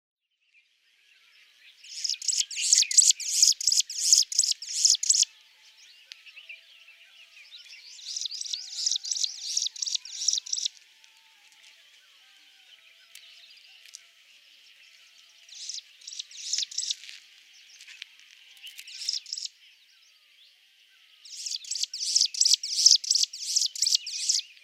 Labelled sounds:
Himalayan Prinia (Prinia crinigera)
- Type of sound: song
- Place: Sattal, Nainital, Uttarakhand, India
- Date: 2019-04-14 07:00